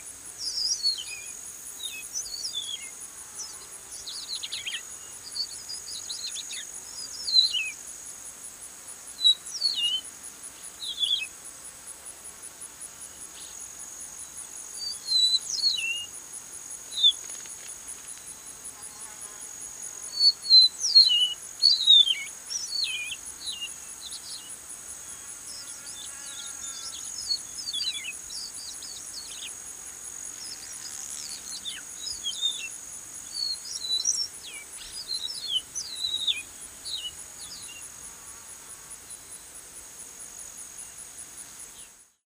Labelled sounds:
Eastern Meadowlark (Sturnella magna)
- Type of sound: song